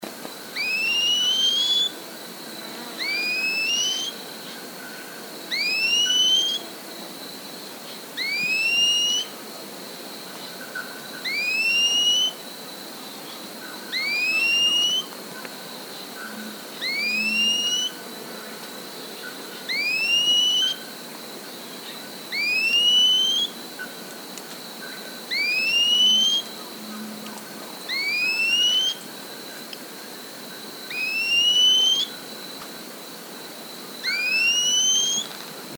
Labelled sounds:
Grey-capped Tyrannulet (Phyllomyias griseocapilla)
- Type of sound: call
- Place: Reserva Volta Velha, Itapoá, SC, Brazil
- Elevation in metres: 5
- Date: 2008-08-08 10:37